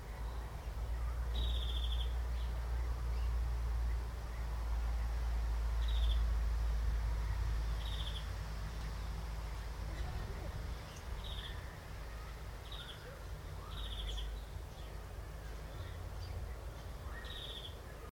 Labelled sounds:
European Greenfinch (Chloris chloris)